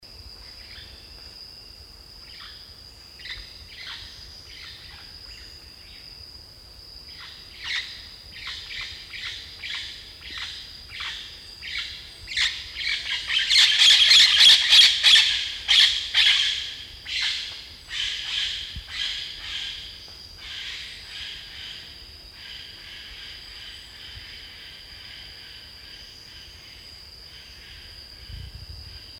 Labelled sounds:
Red-billed Parrot (Pionus sordidus)
- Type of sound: flight call
- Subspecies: saturatus
- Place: Magdalena: San Lorenzo ridge, Sierra Nevada de Santa Marta, Colombia
- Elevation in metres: 1775
- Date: 2007-02-12 16:55
- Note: Humid forest. Krabbe (2008) cut 1. Tape reference: A 625-631